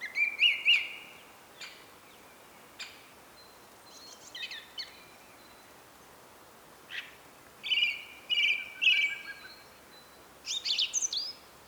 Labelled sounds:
Song Thrush (Turdus philomelos)
- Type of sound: song